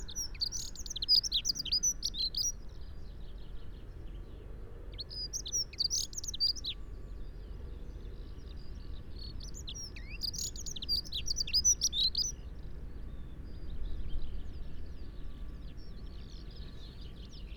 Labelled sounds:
Dunnock (Prunella modularis)
- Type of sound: song
- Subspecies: occidentalis
- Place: Ryedale District (near Helperthorpe), North Yorkshire, England, United Kingdom
- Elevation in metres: 90
- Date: 2018-03-20 07:17